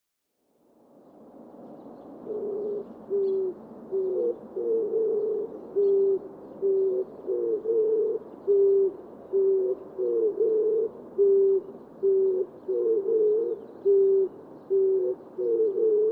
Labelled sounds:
Oriental Turtle Dove (Streptopelia orientalis)
- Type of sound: song
- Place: Farmland around Ruoqiang, Xingjiang, China
- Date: 2019-07-20 09:00